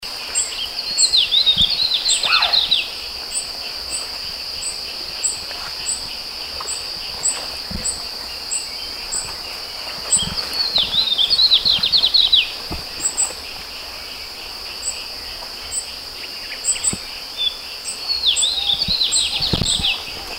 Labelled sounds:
Black-capped Woodland Warbler (Phylloscopus herberti)
- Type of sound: call, song
- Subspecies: camerunensis
- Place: Mount Oku, Bamenda Highlands, Cameroon
- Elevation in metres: 2300
- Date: 2012-04-05
- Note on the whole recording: Sounds a bit like the Mountain Leaf Warblers on Mt Kinabalu in Borneo